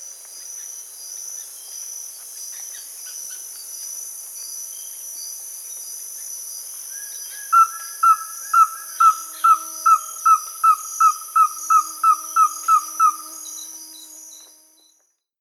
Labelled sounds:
Rusty-belted Tapaculo (Liosceles thoracicus)
- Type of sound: song